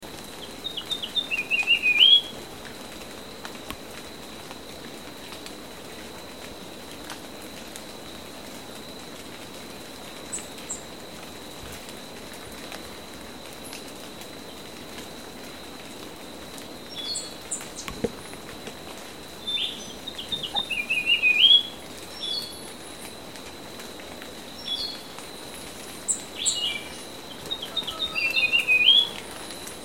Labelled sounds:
Russet-crowned Warbler (Myiothlypis coronata)
- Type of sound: song
- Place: Santuario, Risaralda, Distrito de manejo integrado Planes de San Rafael, Colombia
- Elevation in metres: 2100
- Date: 2018-04-14 08:30